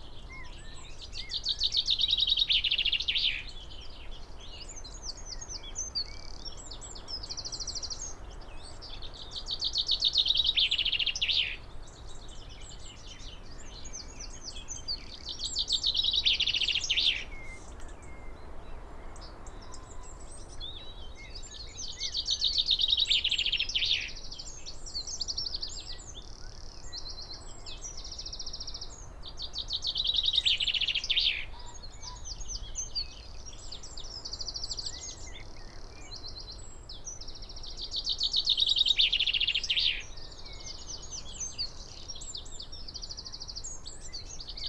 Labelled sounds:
Common Chaffinch (Fringilla coelebs)
- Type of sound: song